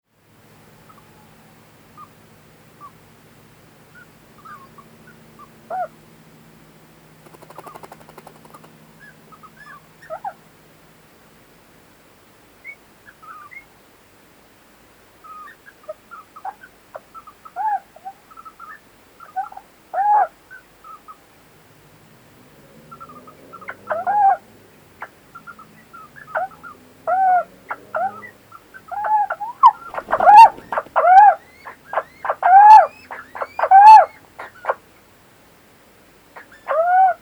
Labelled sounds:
Little Owl (Athene noctua)
- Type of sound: call, duet
- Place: Near Meltham, West Yorkshire, England, United Kingdom
- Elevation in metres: 220
- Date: 2022-04-10 05:05
- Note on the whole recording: Unattended recording of courtship calls at nest site